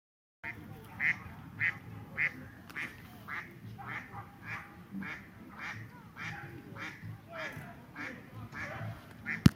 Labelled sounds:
Mallard (Anas platyrhynchos)
- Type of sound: call
- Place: Milano, Città Metropolitana di Milano, Lombardia, Italy
- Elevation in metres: 120
- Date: 2023-01-04 16:00